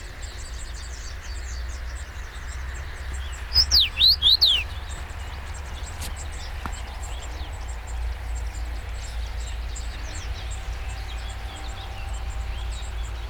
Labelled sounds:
Common Rosefinch (Carpodacus erythrinus)
- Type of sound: song